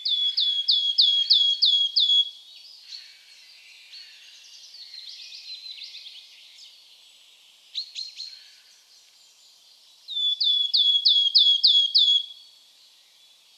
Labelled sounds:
Wood Warbler (Phylloscopus sibilatrix)
- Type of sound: song